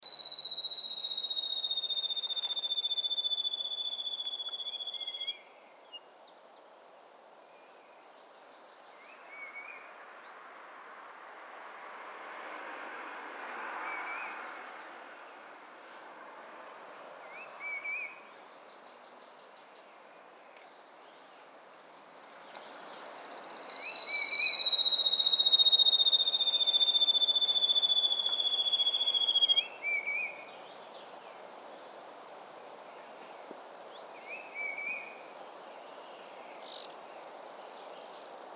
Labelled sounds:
Yellow-bellied Bush Warbler (Horornis acanthizoides)
- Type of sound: song
- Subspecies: acanthizoides
- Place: Wolong-Balangshan Rd, bends below tunnel, Sichuan, China
- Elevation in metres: 3000
- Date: 2014-06-05 10:36